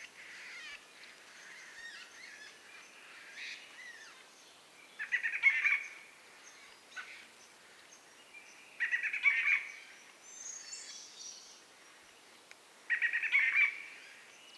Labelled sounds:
Reunion Bulbul (Hypsipetes borbonicus)